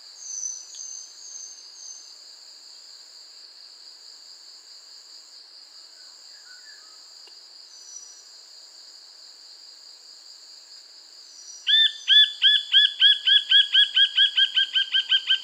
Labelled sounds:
Bay Woodpecker (Blythipicus pyrrhotis)
- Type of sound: song